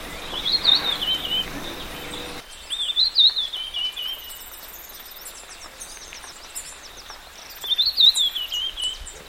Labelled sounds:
Brown-capped Vireo (Vireo leucophrys)
- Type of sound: song
- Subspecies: leucophrys
- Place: Abra Patricia, San Martin, Peru
- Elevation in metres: 1800
- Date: 2014-05-17 08:00